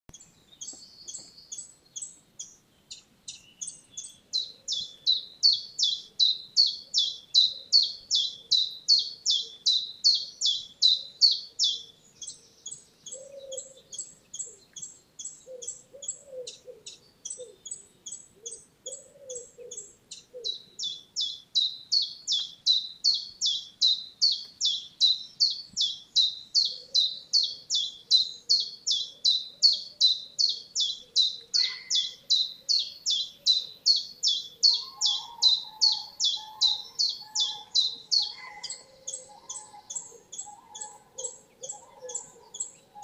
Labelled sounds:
Common Chiffchaff (Phylloscopus collybita)
- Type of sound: song
- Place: Brandenburg (near Tauche), Brandenburg, Germany
- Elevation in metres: 70
- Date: 2017-07-15 05:07